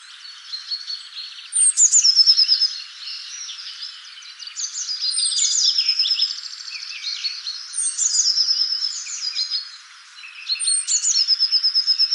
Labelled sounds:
Eurasian Blue Tit (Cyanistes caeruleus)
- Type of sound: song
- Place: Siebentischwald, Augsburg, Bavarian Swabia, Bavaria, Germany
- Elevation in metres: 500
- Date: 2011-04-11